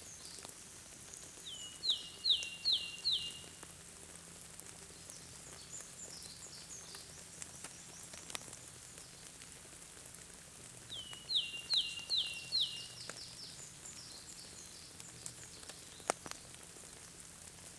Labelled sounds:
Willow Tit (Poecile montanus)